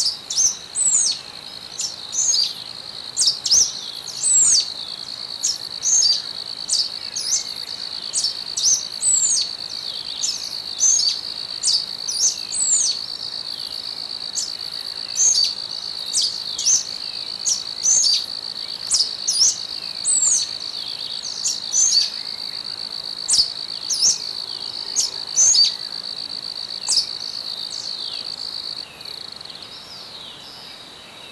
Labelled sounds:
White-naped Brushfinch (Atlapetes albinucha)
- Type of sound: dawn song